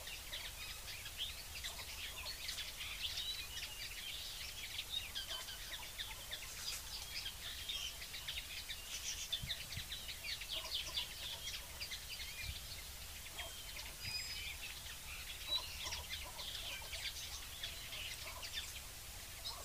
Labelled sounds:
Common Linnet (Linaria cannabina)